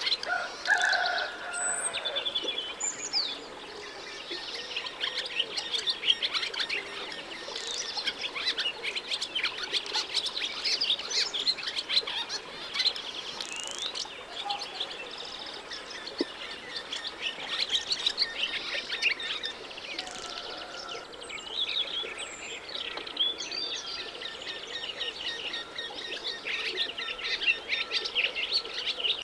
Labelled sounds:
Barn Swallow (Hirundo rustica)